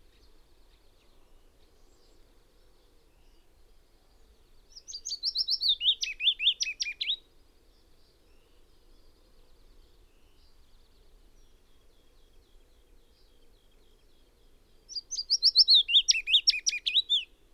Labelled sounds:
Willow Warbler (Phylloscopus trochilus)
- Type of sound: song